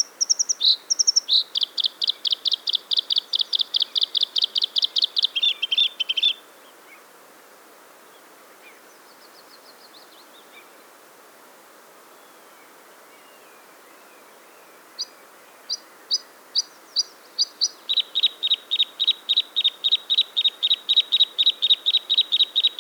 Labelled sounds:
Bluethroat (Luscinia svecica)
- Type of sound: song